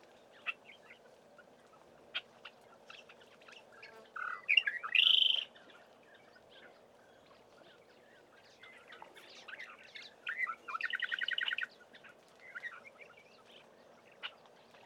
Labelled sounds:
Lesser Swamp Warbler (Acrocephalus gracilirostris)
- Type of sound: song